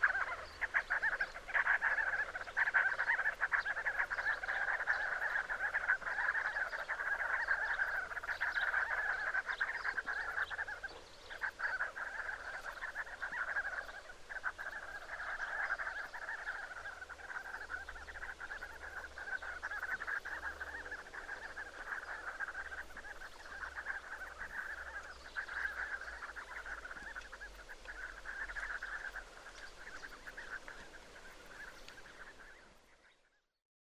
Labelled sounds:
Crowned Sandgrouse (Pterocles coronatus)
- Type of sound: flight call